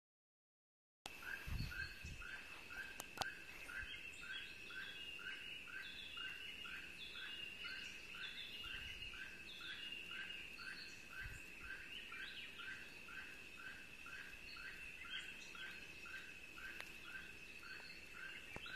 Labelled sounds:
Keel-billed Toucan (Ramphastos sulfuratus)
- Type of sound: call
- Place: Macuspana Municipality, Tabasco, Mexico
- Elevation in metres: 220
- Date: 2014-04-14 11:00